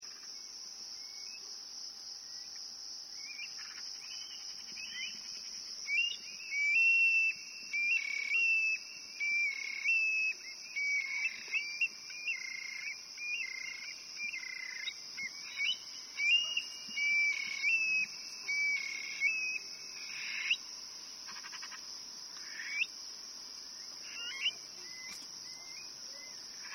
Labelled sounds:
Eurasian Stone-curlew (Burhinus oedicnemus)
- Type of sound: call
- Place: Segrià (near Sarroca de Lleida), Lérida, Cataluña, Spain
- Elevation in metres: 190
- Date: 2021-07-24 22:00